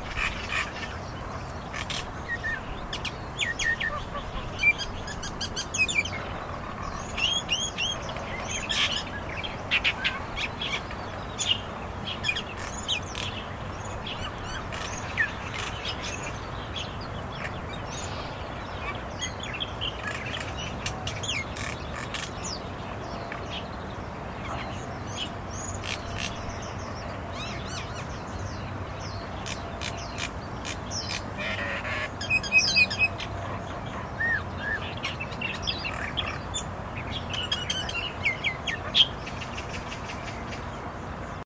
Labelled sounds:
Common Myna (Acridotheres tristis)
- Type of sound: call